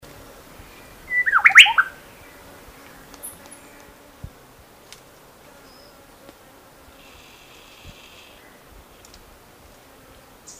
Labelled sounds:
Whiskered Wren (Pheugopedius mystacalis)
- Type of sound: song
- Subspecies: macrurus
- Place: RNA Hormiguero de Torcoroma, Ocaña, Norte de Santander, Colombia
- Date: 2009-01-25 0:00